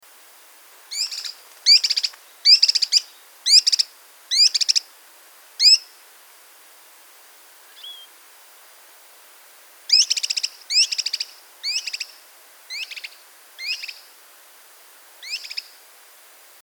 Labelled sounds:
White-winged Cinclodes (Cinclodes atacamensis)
- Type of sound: call
- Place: Llanganuco Lakes, Huascaran National Park, Ancash, Peru
- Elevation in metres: 3650
- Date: 2009-01-23 09:40
- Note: calls from a single bird